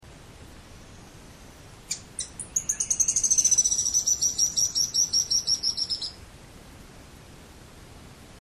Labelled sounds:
Olive Spinetail (Cranioleuca obsoleta)
- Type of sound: duet, song
- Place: PARNA da Lagoa do Peixe, Tavares, Rio Grande do Sul, Brazil
- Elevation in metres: 0
- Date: 2011-09-21 08:00